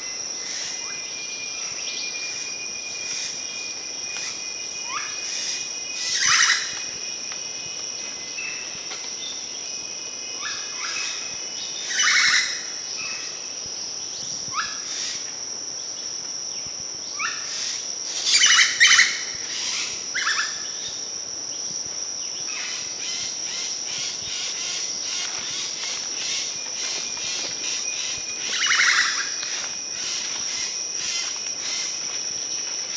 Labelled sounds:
Great Slaty Woodpecker (Mulleripicus pulverulentus)
- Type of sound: call